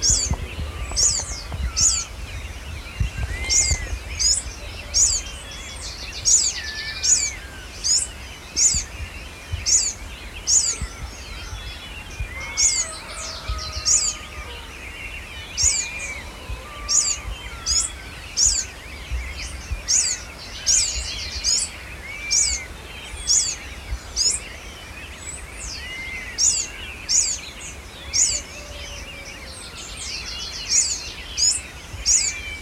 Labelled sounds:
Rufous-chested Tanager (Thlypopsis ornata)
- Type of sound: dawn song